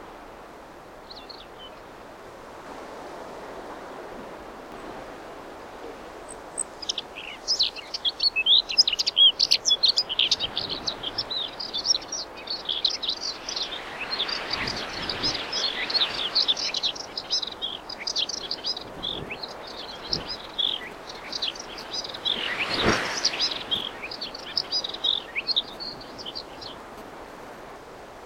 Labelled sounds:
Melodious Warbler (Hippolais polyglotta)
- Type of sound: song